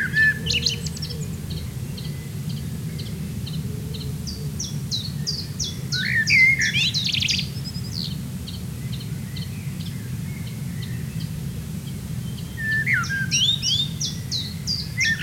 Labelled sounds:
Common Blackbird (Turdus merula)
- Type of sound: song